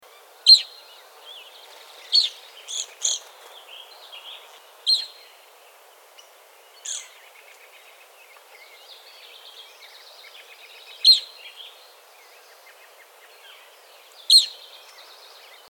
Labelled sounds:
Evening Grosbeak (Hesperiphona vespertina)
- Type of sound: call
- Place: Archuleta County, Colorado, United States
- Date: 2007-07-02 09:20
- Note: flight and trill calls. The flight calls are of type 4 referred to in Sewall et. al. 2004